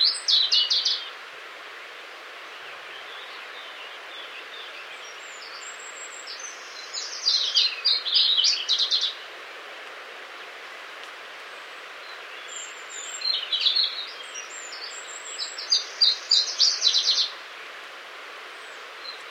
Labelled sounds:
Iberian Chiffchaff (Phylloscopus ibericus)
- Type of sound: song